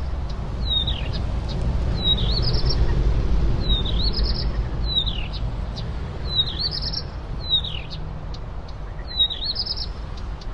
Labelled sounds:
Blyth's Reed Warbler (Acrocephalus dumetorum)
- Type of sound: song